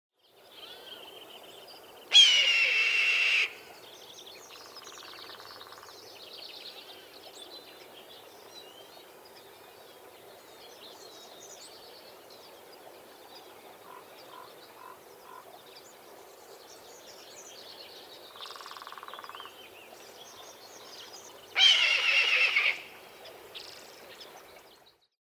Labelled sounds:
Red-tailed Hawk (Buteo jamaicensis)
- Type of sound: flight call
- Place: Hollenbeck Canyon Trail, Jamul, San Diego County, California, United States
- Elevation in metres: 240
- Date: 2012-03-24 08:47